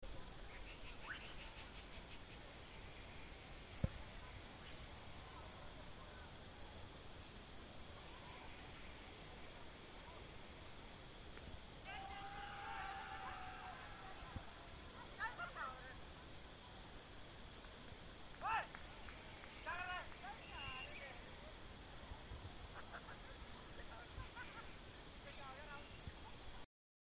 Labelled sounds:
Lemon-rumped Warbler (Phylloscopus chloronotus)
- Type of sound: call
- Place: Dehradun, Dehradun, Uttarakhand, India
- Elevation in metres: 600
- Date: 2013-01-14 11:00